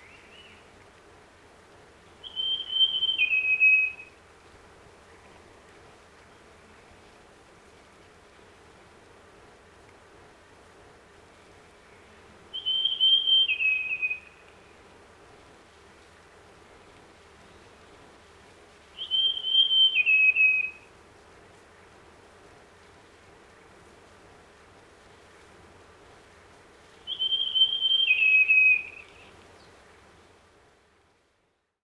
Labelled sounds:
Black-headed Sibia (Heterophasia desgodinsi)
- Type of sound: song